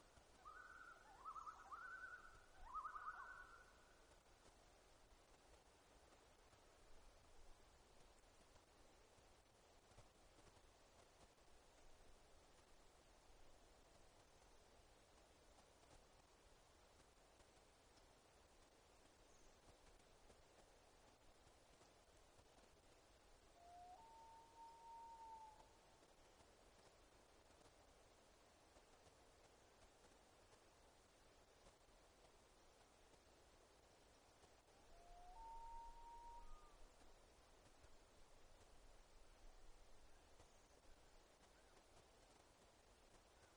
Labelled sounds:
Common Loon (Gavia immer)
- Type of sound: call